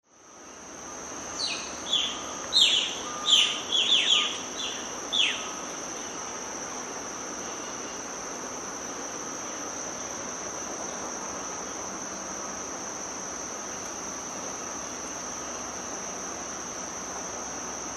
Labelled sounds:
Violaceous Jay (Cyanocorax violaceus)
- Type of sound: alarm call
- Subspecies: violaceus
- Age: adult
- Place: Tundayme (Valle del Quimi), El Pangui, Zamora Chinchipe, Ecuador
- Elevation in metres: 1000
- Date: 2021-06-14 08:00